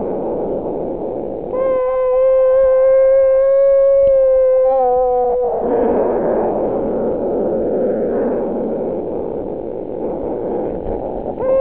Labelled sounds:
Magenta Petrel (Pterodroma magentae)
- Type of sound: call